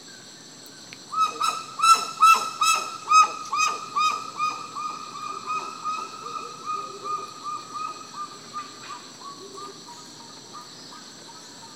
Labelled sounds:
Crested Guan (Penelope purpurascens)
- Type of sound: flight call
- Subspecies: aequatorialis
- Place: La Selva Biological Station, Sarapiqui, Heredia, Costa Rica
- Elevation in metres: 60
- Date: 2019-07-19 07:30